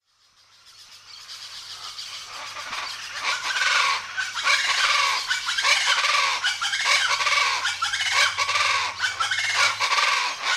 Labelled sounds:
White-bellied Chachalaca (Ortalis leucogastra)
- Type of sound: call
- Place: Grounds of Los Tarrales, Guatemala
- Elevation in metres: 750
- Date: 2018-07-26 07:00
- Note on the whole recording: At least 4 in adjacent tree; other pairs more distant. Fully exposed on branches in early morning sun. One bird leading and then other (of pair) soon following